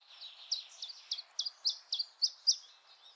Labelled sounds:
Iberian Chiffchaff (Phylloscopus ibericus)
- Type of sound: song
- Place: Wallbach AG, Switzerland
- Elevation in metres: 282
- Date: 2010-04-22 10:00
- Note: Different song variant, uttered once among 50 typical songs. First record for Switzerland, if accepted by the Rarities comitee